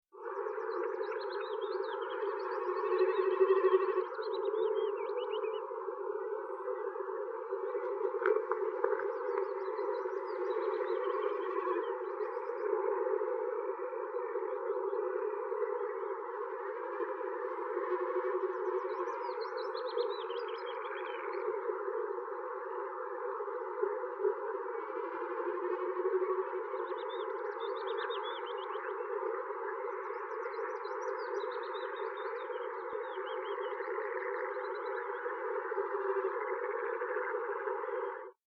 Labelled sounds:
Common Snipe (Gallinago gallinago)